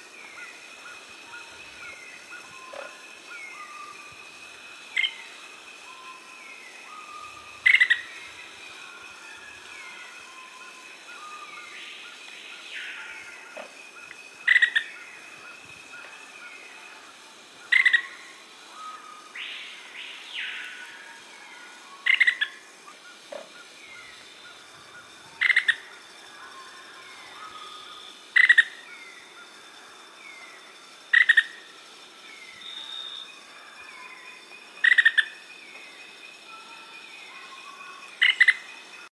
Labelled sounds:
Flammulated Bamboo Tyrant (Hemitriccus flammulatus)